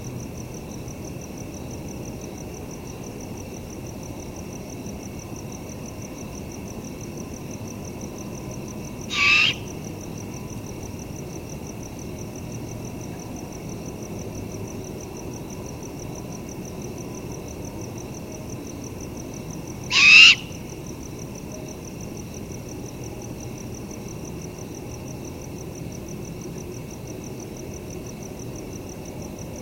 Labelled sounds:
Great Horned Owl (Bubo virginianus)
- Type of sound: begging call